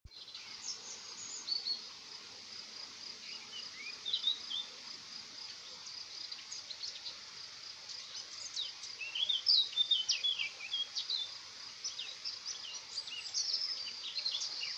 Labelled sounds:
Eurasian Blackcap (Sylvia atricapilla)
- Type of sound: song
- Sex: male
- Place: Cuenca Alta del Manzanares (near Soto del Real), Madrid, Comunidad de Madrid, Spain
- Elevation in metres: 950
- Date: 2019-05-20 18:47
- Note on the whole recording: Grabación integra amplificada